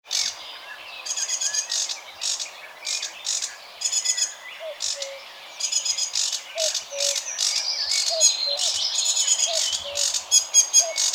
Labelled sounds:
Sedge Warbler (Acrocephalus schoenobaenus)
- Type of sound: song
- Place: Kaitamäki, Espoo, Uusimaa, Finland
- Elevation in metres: 20
- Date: 2014-06-01 06:30